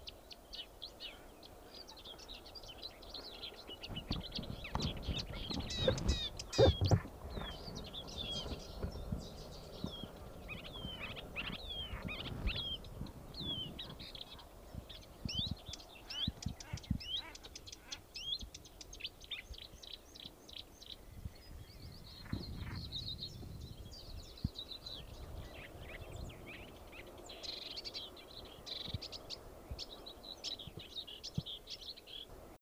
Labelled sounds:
Marsh Warbler (Acrocephalus palustris)
- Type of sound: song